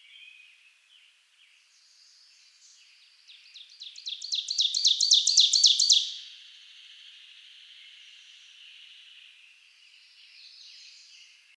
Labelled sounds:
Ovenbird (Seiurus aurocapilla)
- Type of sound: song